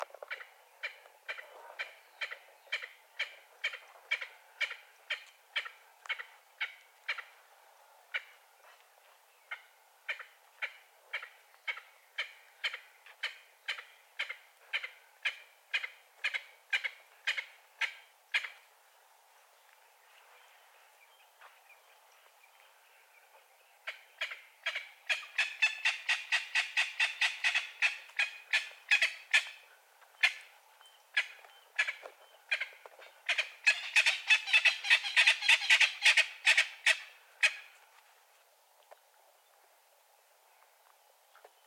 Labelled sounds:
Hildebrandt's Spurfowl (Pternistis hildebrandti)
- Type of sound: song
- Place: Babati, Manyara Region, Tanzania
- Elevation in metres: 1200
- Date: 2018-06-14 06:30